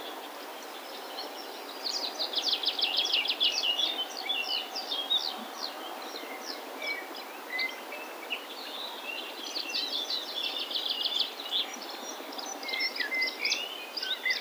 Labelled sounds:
Marsh Warbler (Acrocephalus palustris)